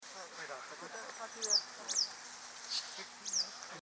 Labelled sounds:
Blyth's Reed Warbler (Acrocephalus dumetorum)
- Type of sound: call, flight call, imitation, mimicry/imitation
- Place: Langs de Raephorst, near Voorschoten, Zuid-Holland, Netherlands
- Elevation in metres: 0
- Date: 2020-06-03 20:21